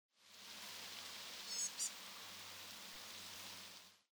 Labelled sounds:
Blue-grey Gnatcatcher (Polioptila caerulea)
- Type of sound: call
- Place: Chippawa Park, Thunder Bay, Ontario, Canada
- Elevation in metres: 180
- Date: 2014-10-19 11:15
- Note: with Black-capped Chickadee flock apparently north of normal range